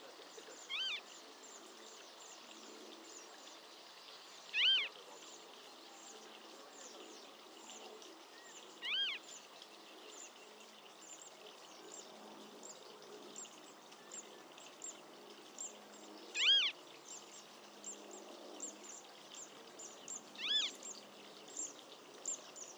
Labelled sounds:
Western Marsh Harrier (Circus aeruginosus)
- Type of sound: song